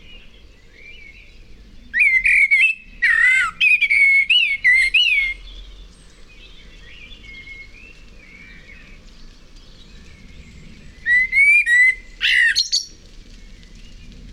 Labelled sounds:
Common Blackbird (Turdus merula)
- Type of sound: song